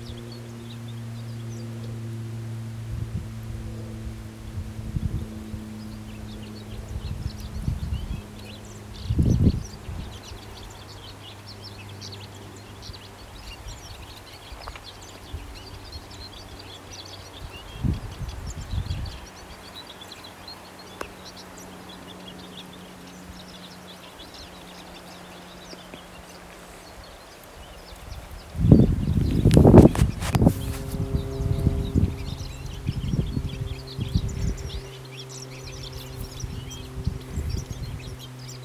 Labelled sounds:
Lawrence's Goldfinch (Spinus lawrencei)
- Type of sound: song